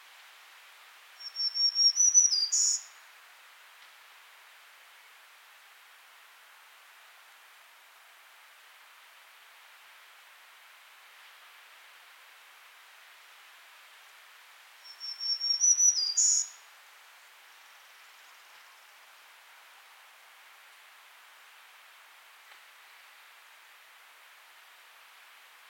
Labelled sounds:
Black-throated Green Warbler (Setophaga virens)
- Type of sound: song